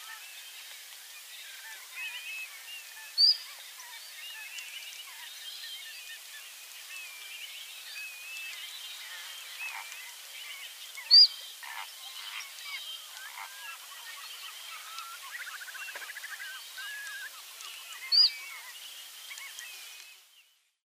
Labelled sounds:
Common Chiffchaff (Phylloscopus collybita)
- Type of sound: call